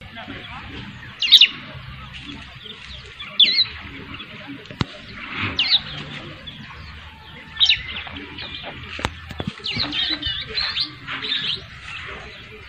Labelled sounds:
Kenya Sparrow (Passer rufocinctus)
- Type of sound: call, flight call
- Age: adult
- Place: Mandegee farm, oloitoktok, Kenya
- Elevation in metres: 1500
- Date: 2020-11-02 13:00